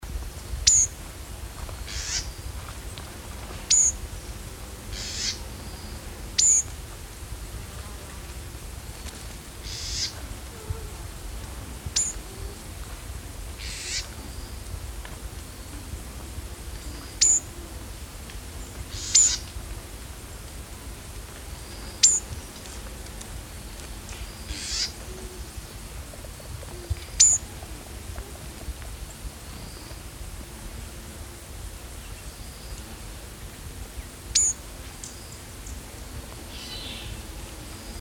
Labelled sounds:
Black-capped Warbling Finch (Microspingus melanoleucus)
- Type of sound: call
- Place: Jujuy: Las Maderas, Argentina
- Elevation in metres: 1190
- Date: 2007-04-27 16:25
- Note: Semi-humid forest at edge of a lake